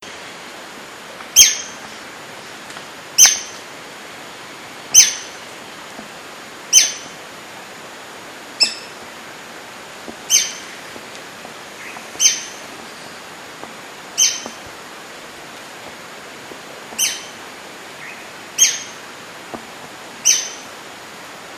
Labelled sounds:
Russet-winged Spadebill (Platyrinchus leucoryphus)
- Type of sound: song
- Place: RPPN Chácara Edith, Brusque, Santa Catarina, Brazil
- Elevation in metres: 40
- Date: 2011-08-21 15:00